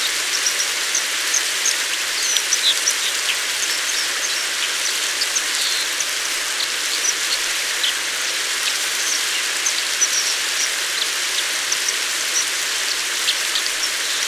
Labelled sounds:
White-throated Dipper (Cinclus cinclus)